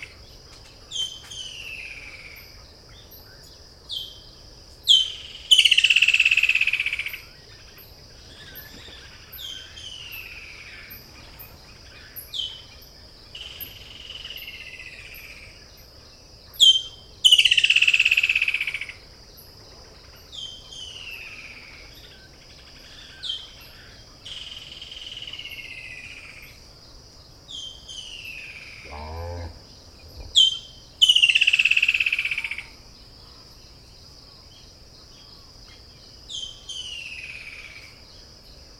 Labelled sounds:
Woodland Kingfisher (Halcyon senegalensis)
- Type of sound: song